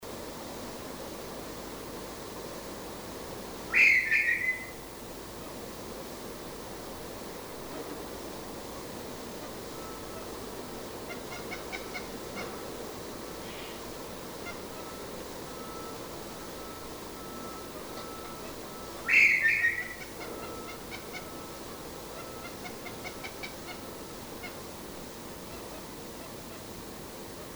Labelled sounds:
Brown Tinamou (Crypturellus obsoletus)
- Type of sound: call
- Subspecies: ochraceiventris
- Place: Cusco: 'Inca Trail' between Wynnawaynu and Machu Picchu, Peru
- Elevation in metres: 2650
- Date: 1983-07-14